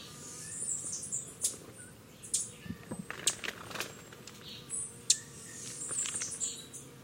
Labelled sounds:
Elfin Woods Warbler (Setophaga angelae)
- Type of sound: call
- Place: Bosque Estatal Maricao, Puerto Rico
- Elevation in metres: 800
- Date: 2016-03-13 08:00